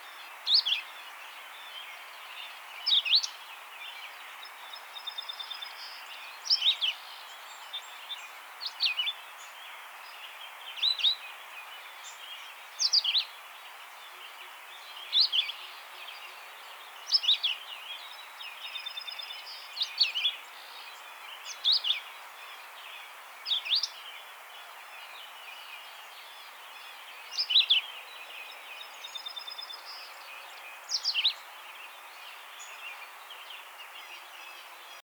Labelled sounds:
Philadelphia Vireo (Vireo philadelphicus)
- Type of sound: song